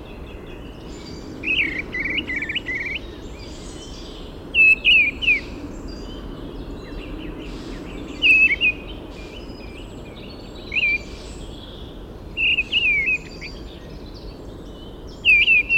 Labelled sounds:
Mistle Thrush (Turdus viscivorus)
- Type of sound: song